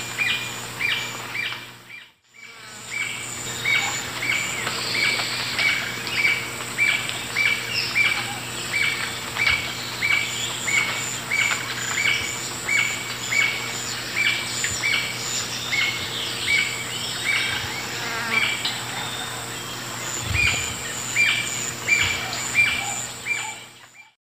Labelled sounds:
Paradise Jacamar (Galbula dea)
- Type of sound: song